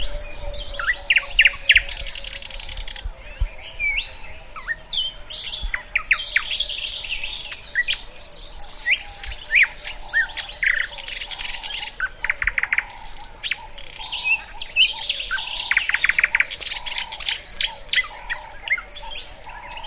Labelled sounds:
Thrush Nightingale (Luscinia luscinia)
- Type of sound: song
- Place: Mangochi Palms Forest Reserve, Mangochi District, Malawi
- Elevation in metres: 477
- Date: 2011-02-27 07:00
- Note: Natural song. From dense thicket in palm savannah